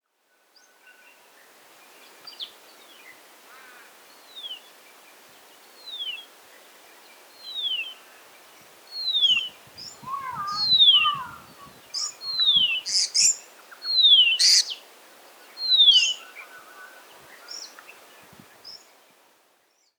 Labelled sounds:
Horsfield's Bronze Cuckoo (Chrysococcyx basalis)
- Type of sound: call
- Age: adult
- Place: Monarto Woodlands, The Rural City of Murray Bridge, South Australia, Australia
- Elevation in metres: 200
- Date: 2020-10-11 07:42
- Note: Single bird calling from roughly 20 metres in front of recorder. Background voices and background species, Striated Pardalote, Purple-crowned Lorikeet, Little Raven. Amplification Peak -3.0dB, High Pass Filter 12dB, Noise Reduction 300Hz 12dB